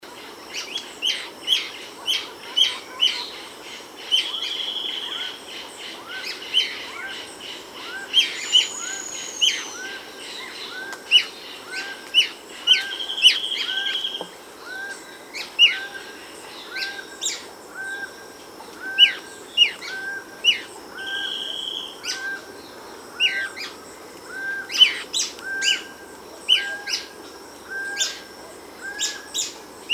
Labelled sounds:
Ferruginous Antbird (Drymophila ferruginea)
- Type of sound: call
- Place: Ubatuba, SP. Fazenda Angelim, Brazil
- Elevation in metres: 30
- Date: 2002-06-10 09:10
- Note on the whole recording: secondary scrub by humid forest - mixed flock